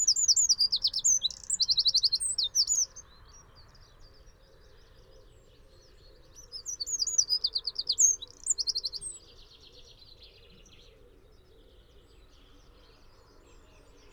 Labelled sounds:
Eurasian Wren (Troglodytes troglodytes)
- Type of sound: song